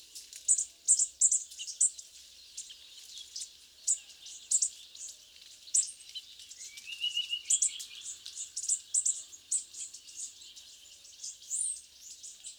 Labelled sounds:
American Bushtit (Psaltriparus minimus)
- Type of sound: call
- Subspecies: melanotis
- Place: San Agustín Etla, San Agustín Etla, Oaxaca, Mexico
- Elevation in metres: 1800
- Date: 2021-03-09 06:30